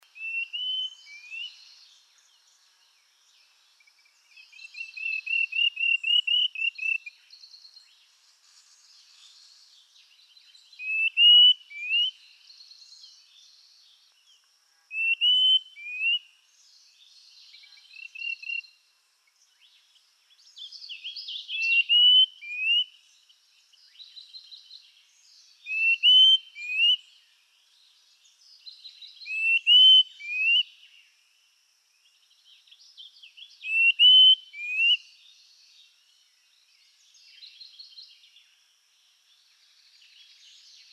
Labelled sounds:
Greater Pewee (Contopus pertinax)
- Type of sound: call, song, trill
- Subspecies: pertinax
- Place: Mesa El Campanero, Yécora, Sonora, Mexico
- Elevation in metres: 2100
- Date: 2018-07-28 06:54
- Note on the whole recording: singing from top of a 15-18m oak, with piping trills just after the start, 3:03, 3:20 (long), 7:33 (long), 8:37, 8:54 (long), and 12:20 (given in flight, more after landing farther away, a little rattle at 12:29), and a few calls; some variations for a while after 4:25; interval shortened at 8:54 and a few cosmetic small deletions